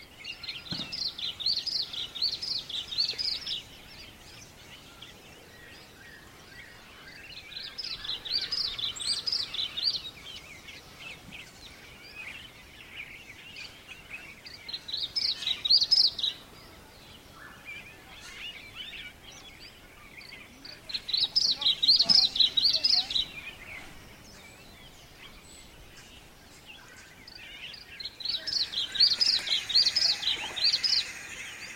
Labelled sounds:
Red-faced Crombec (Sylvietta whytii)
- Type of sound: call
- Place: Ol Pajeta Conservancy, Laikipia, Kenya
- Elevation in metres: 1800
- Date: 2015-05-02 08:00